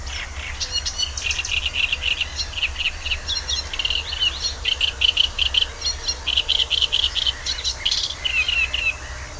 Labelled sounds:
Great Reed Warbler (Acrocephalus arundinaceus)
- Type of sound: song
- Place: Baden-Württemberg (near Oberhausen-Rheinhausen), Karlsruhe, Baden-Württemberg, Germany
- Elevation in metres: 100
- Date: 2008-05-19 11:30